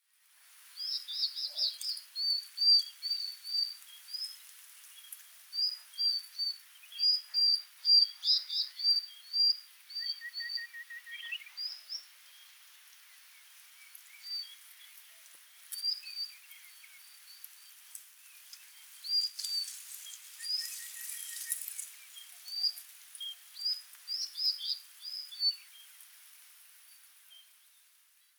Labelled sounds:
Jerdon's Bush Chat (Saxicola jerdoni)
- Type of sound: call
- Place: Muang Nan Highlands (Buffalo farm area), Luang Prabang, Laos
- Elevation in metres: 1700
- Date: 2023-04-16 09:30